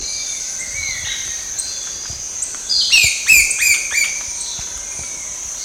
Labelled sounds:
Cream-colored Woodpecker (Celeus flavus)
- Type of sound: song
- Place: Caño Colorado, Monagas 0 -, Venezuela
- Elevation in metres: 20
- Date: 1994-05-22